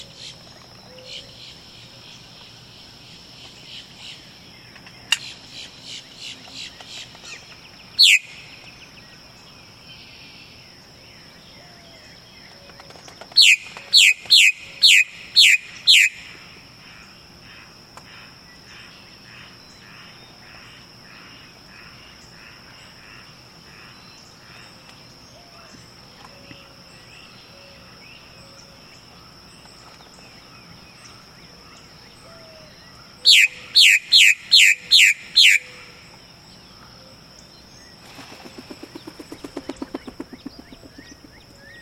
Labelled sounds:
Boat-tailed Grackle (Quiscalus major)
- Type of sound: call
- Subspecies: torreyi
- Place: Skidaway Island, Chatham County, GA USA, United States
- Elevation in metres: 05
- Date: 2014-05-11 07:00
- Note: Bird was near the top of a cabbage palm where there is a nest. There have been no changes to this recording. At the end of the recording the listener can hear the distinctive sound of its wings as the bird left its perch